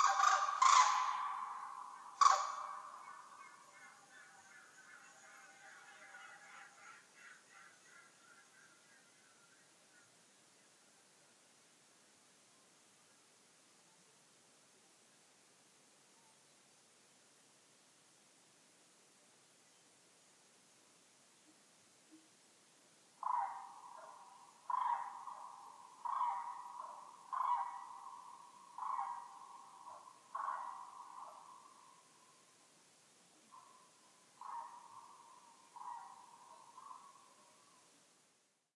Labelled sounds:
Common Crane (Grus grus)